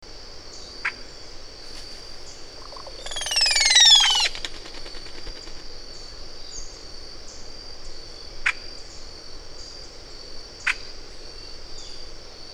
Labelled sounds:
Crested Oropendola (Psarocolius decumanus)
- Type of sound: song
- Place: Barinitas, Bolivar, Barinas, Venezuela
- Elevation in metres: 1400
- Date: 2009-02-17 18:00